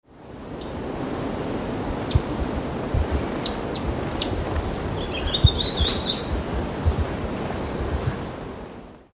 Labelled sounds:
Brown-capped Vireo (Vireo leucophrys)
- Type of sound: call, song, contact calls
- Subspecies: josephae
- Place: Carchi: Chilma, Ecuador
- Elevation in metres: 2100
- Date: 2002-03-07 14:50